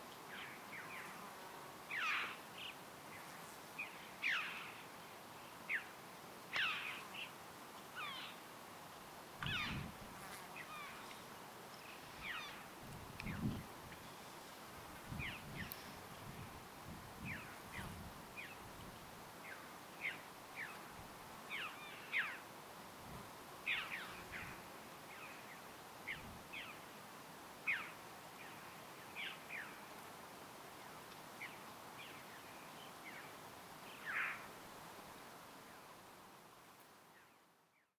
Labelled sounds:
Alpine Chough (Pyrrhocorax graculus)